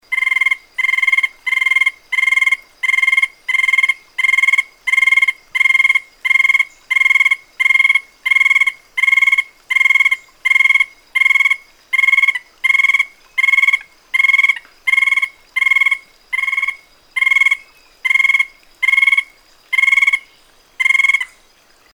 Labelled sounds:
Tatama Tapaculo (Scytalopus alvarezlopezi)
- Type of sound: song
- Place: RNA Las Tangaras, Choco, Colombia
- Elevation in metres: 1700
- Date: 2011-06-24 08:00
- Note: natural vocalization; first part of the song missed